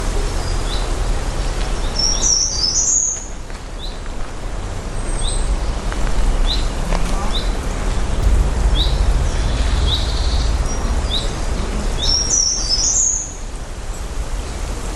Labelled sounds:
Short-toed Treecreeper (Certhia brachydactyla)
- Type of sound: song
- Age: adult
- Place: Paimpol, Côtes-d'Armor, Bretagne, France
- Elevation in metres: 10
- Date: 2020-05-31 16:30
- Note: Sorry, I should have suppressed the wind